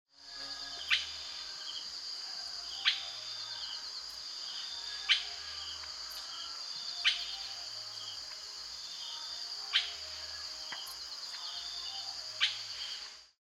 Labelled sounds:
African Goshawk (Accipiter tachiro)
- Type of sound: call
- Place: Kalwelwa area, Mwinilunga, North-Western province, Zambia
- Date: 2019-09-20 18:30